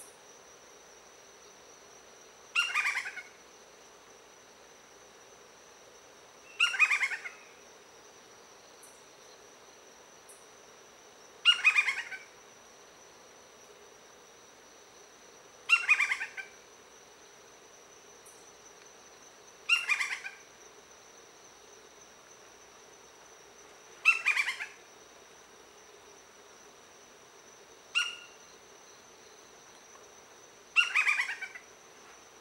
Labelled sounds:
Lineated Woodpecker (Dryocopus lineatus)
- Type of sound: song